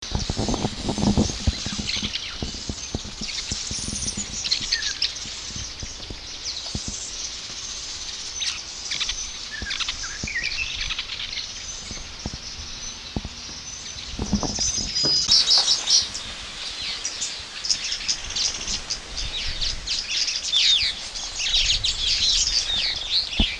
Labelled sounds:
South African Cliff Swallow (Petrochelidon spilodera)
- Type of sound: call, flight call
- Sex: male, uncertain
- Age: adult
- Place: Colony at stream at Rietpoort, Dewetsdorp area, Free State, South Africa
- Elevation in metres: 1500
- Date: 2020-12-24 08:30